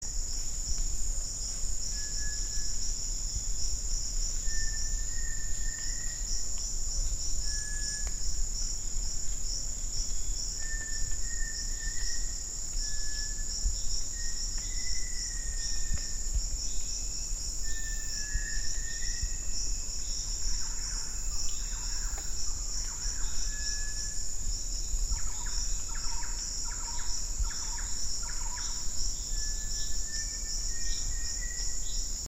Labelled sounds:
Pheasant Cuckoo (Dromococcyx phasianellus)
- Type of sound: song
- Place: Eco Amazonía Lodge, Madre de Dios, Peru
- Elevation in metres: 190
- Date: 2012-12-01 10:05